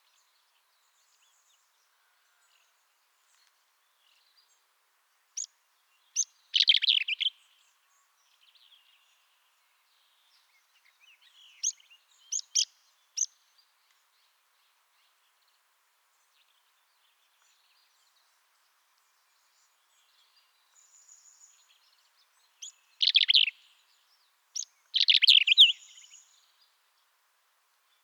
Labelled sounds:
Pied Wheatear (Oenanthe pleschanka)
- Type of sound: song